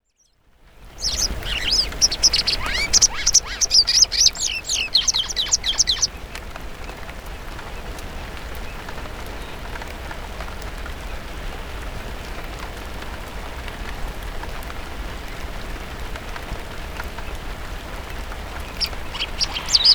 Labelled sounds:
White Wagtail (Motacilla alba)
- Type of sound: song
- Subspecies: leucopsis
- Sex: male
- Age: adult
- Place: 浙江, China
- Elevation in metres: 4
- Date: 2024-02-28 13:00
- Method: in the hand